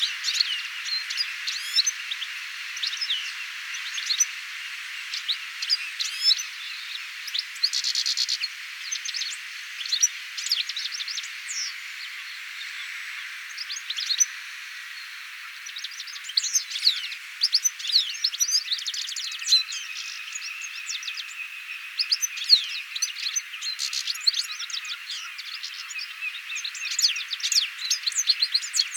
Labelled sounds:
European Goldfinch (Carduelis carduelis)
- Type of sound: song
- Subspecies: britannica
- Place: Howth Port (near Dublin), Fingal, County Dublin, Ireland
- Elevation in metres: 0
- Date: 2017-01-24 09:00
- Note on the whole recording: song of two adult birds sitting within 1-2 m from each other